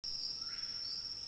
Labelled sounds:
Pale-browed Tinamou (Crypturellus transfasciatus)
- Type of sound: song
- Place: Loja, Ecuador
- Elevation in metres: 480
- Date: 2014-04-17 07:00
- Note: deciduous dry forest, rainy season